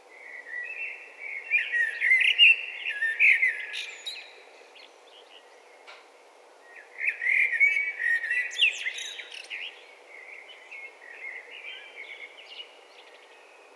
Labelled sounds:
Common Blackbird (Turdus merula)
- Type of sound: song